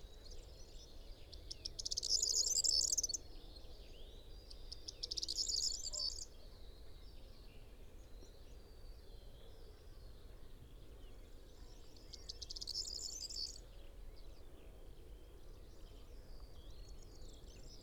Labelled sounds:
Corn Bunting (Emberiza calandra)
- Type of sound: song